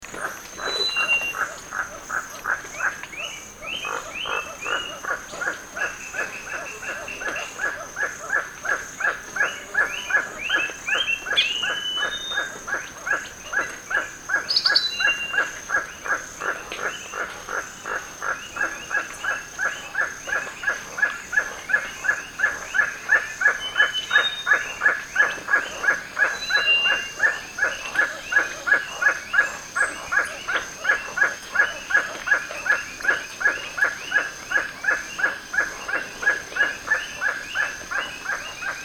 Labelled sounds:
Blue-throated Toucanet (Aulacorhynchus caeruleogularis)
- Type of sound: song
- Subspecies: cognatus
- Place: Cerro Pirre, northwestern slope upper camp, Darien, Panama
- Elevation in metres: 1200
- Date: 2013-03-20 14:50